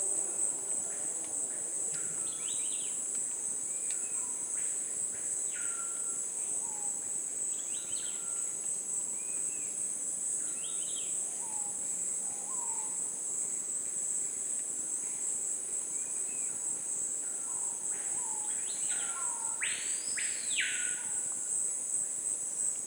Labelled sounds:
Buff-cheeked Greenlet (Pachysylvia muscicapina)
- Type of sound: song
- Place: Manacapuru, Amazonas, Brazil
- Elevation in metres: 40
- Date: 2019-08-12 16:30